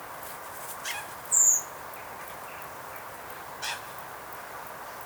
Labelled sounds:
Eurasian Coot (Fulica atra)
- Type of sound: call
- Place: Le Mesnil-Saint-Denis, Yvelines, Île-de-France, France
- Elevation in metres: 170
- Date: 2020-12-07 22:00